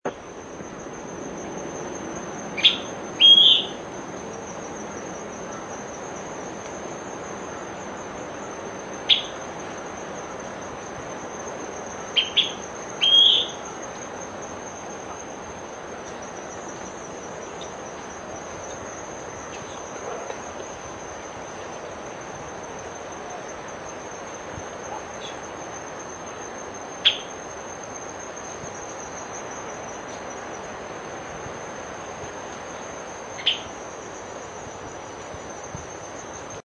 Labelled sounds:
Fuscous Flycatcher (Cnemotriccus fuscatus)
- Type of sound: alarm call
- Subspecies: fuscatus
- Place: Morro da Urca - Rio de Janeiro, Brazil
- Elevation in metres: 150
- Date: 2007-04-01 08:30